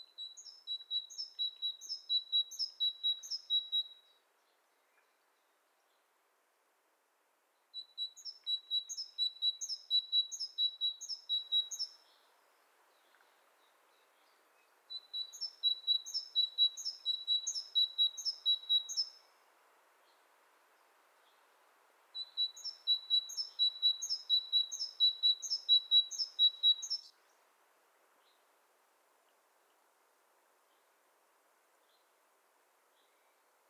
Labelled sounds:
Great Tit (Parus major)
- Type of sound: song